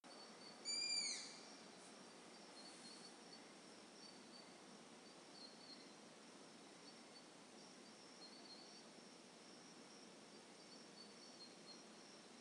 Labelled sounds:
Striped Owl (Asio clamator)
- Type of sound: song
- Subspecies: clamator
- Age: adult
- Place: Residencias Ducal, boulevard Raul Leoni, urbanizacion Caurimare, municipio Baruta, Caracas, Miranda, Venezuela
- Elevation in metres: 900
- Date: 2020-02-24 02:37